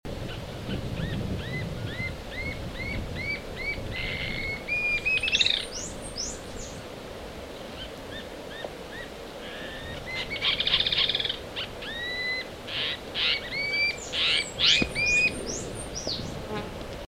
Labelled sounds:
Bronzy Jacamar (Galbula leucogastra)
- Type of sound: song
- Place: Ciudad Pérdida/ Puerto Santander, Amazonas, Colombia
- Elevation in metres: 320
- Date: 2022-02-18 11:00